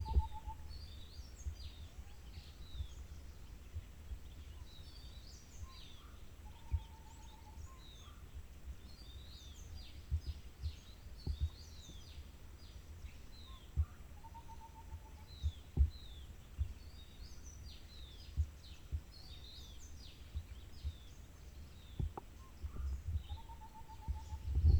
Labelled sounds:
Indian Scimitar Babbler (Pomatorhinus horsfieldii)
- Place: Thammanayakanahalli, Bangalore Urban, Karnataka, India
- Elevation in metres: 900
- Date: 2021-03-28 08:00